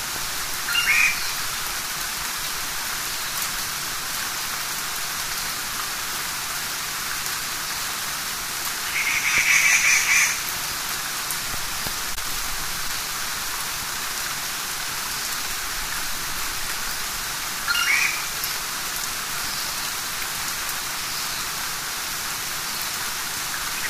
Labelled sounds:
Grey Treepie (Dendrocitta formosae)
- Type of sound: call